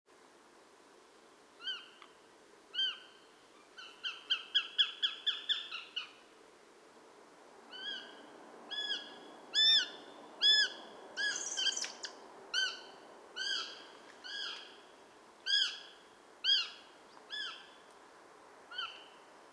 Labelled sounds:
Eurasian Sparrowhawk (Accipiter nisus)
- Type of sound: alarm call
- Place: Granvik, Karlsborg Västra götaland, Sweden
- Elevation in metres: 100
- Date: 2014-06-26 19:27